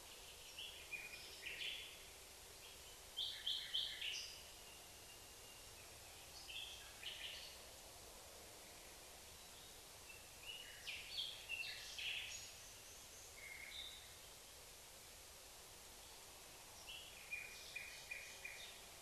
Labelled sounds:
Common Nightingale (Luscinia megarhynchos)
- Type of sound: song